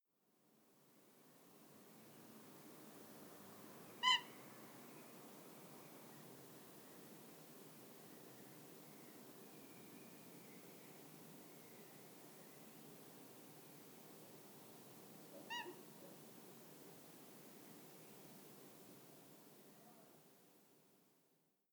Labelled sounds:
Eurasian Coot (Fulica atra)
- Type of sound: call
- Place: Arnhem, Arnhem, Gelderland, Netherlands
- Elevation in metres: 10
- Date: 2017-04-02 04:53